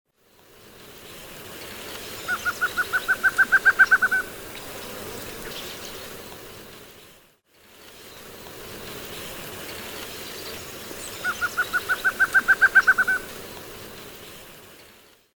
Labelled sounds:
Collared Antshrike (Thamnophilus bernardi)
- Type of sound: song
- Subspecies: bernardi
- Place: Guayas: "Ecuasal", near Salinas, Santa Elena Peninsula, Ecuador
- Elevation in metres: 10